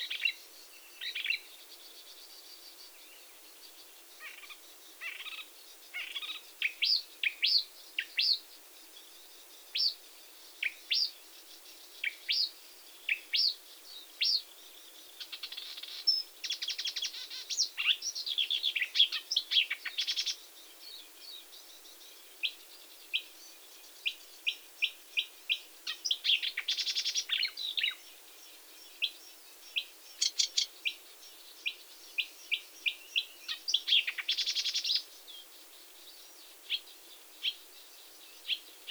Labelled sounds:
Marsh Warbler (Acrocephalus palustris)
- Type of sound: song